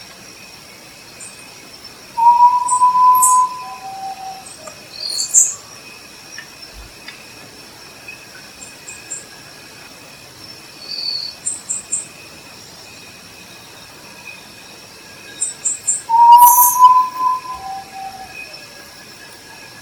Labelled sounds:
Common Potoo (Nyctibius griseus)
- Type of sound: song